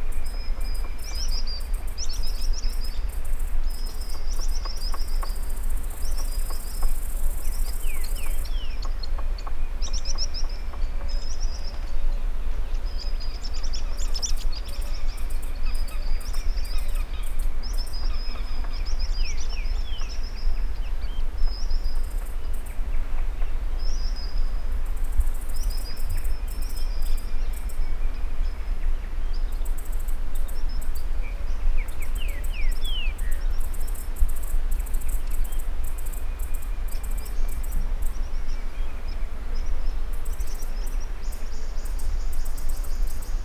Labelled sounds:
Swallow-winged Puffbird (Chelidoptera tenebrosa)
- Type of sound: song